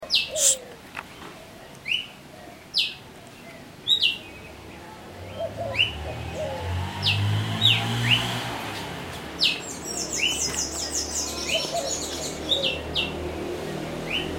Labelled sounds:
Streak-backed Oriole (Icterus pustulatus)
- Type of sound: song
- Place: Usulutan, Usulutan, El Salvador
- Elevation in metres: 110
- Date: 2014-04-18 16:30
- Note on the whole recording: La pareja de Icterus pustulatus saltaba de rama en rama en el árbol donde están construyendo su nido